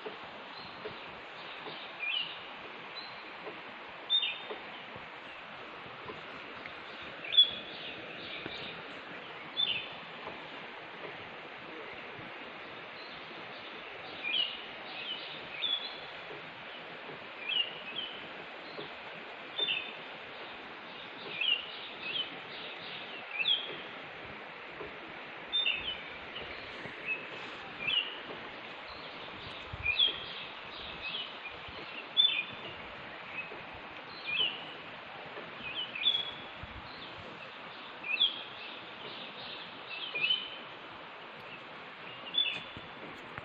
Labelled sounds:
Kenrick's Starling (Poeoptera kenricki)
- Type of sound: call